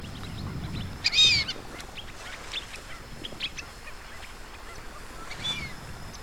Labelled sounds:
Fulvous Whistling Duck (Dendrocygna bicolor)
- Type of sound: call
- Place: Taim area, Rio Grande do Sul, Brazil
- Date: 2005-08-07 07:15
- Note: ID certainty 100%. (Archiv. tape 381 side B track 14 seq. A)